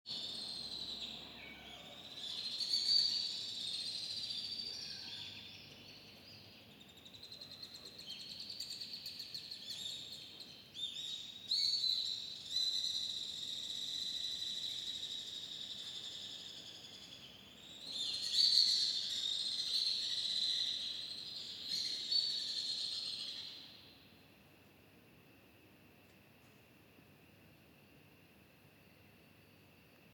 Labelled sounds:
Alpine Swift (Tachymarptis melba)
- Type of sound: nocturnal flight call
- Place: Zona industriale (near San Giovanni in Fiore), Province of Cosenza, Calabria, Italy
- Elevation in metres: 1100
- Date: 2023-08-17 20:26
- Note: Gatto domestico in sottofondo